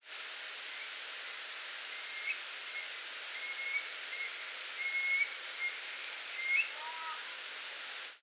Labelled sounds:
Eurasian Stone-curlew (Burhinus oedicnemus)
- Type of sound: call
- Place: Arrondissement de Loches (near Saint-Règle), Indre-et-Loire, Centre-Val de Loire, France
- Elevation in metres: 80
- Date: 2022-08-19 03:30